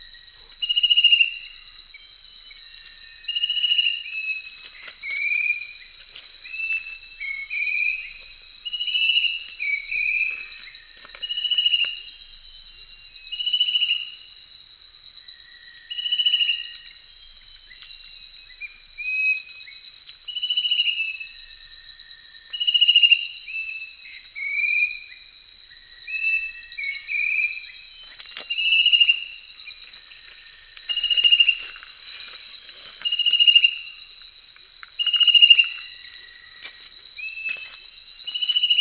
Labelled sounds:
Chestnut-breasted Cuckoo (Cacomantis castaneiventris)
- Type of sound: song